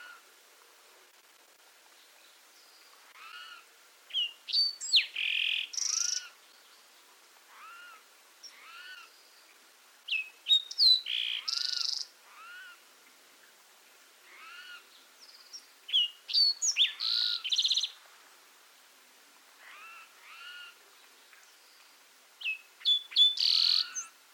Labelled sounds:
Green-tailed Towhee (Pipilo chlorurus)
- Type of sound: song